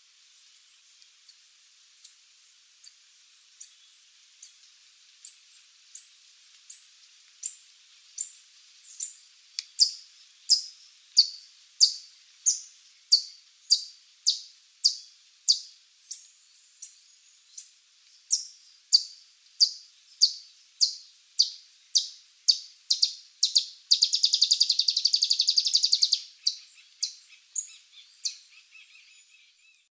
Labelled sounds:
Common Bush Tanager (Chlorospingus flavopectus)
- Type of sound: dawn song